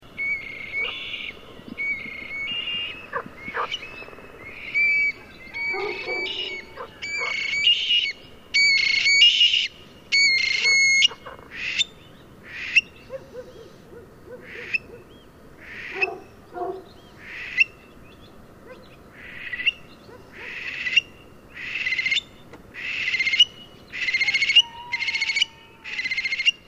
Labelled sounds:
Eurasian Stone-curlew (Burhinus oedicnemus)
- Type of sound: call
- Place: Timoneda d'Alfés, Lleida, Catalonia, Spain
- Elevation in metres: 190
- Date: 2015-06-21 05:20